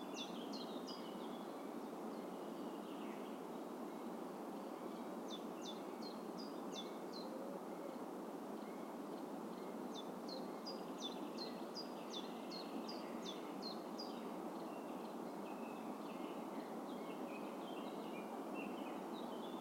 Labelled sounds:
Eurasian Blackcap (Sylvia atricapilla)
- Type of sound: song